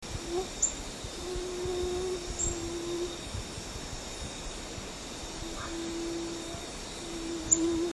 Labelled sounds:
Handsome Fruiteater (Pipreola formosa)
- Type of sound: Call
- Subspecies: pariae
- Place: Cerro Humo, Paria Peninsula, Sucre, Venezuela
- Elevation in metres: 900
- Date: 2006-10-03 9:29